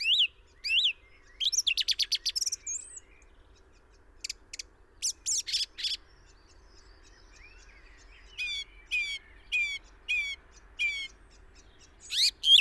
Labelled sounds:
Song Thrush (Turdus philomelos)
- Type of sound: song